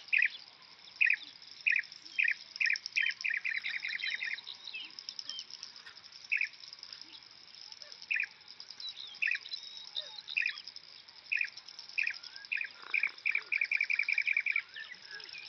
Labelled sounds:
Little Rush Warbler (Bradypterus baboecala)
- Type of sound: song